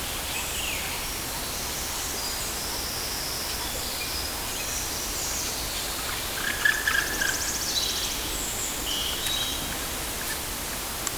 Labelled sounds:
Black Woodpecker (Dryocopus martius)
- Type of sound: call
- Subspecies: martius
- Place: L'vivs'ka city council (near Vynnyky), Lviv Oblast, Ukraine
- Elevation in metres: 360
- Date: 2017-06-21 11:30
- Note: I was very close to 3 birds foraging on the base of trees and on fallen logs, I was expecting a good strong sound from at least one of these birds, but not in this case. Probably a pair with a juvenile